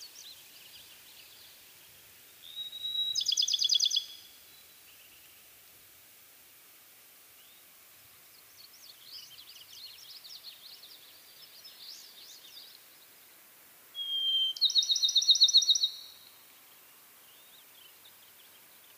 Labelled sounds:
Bachman's Sparrow (Peucaea aestivalis)
- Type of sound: song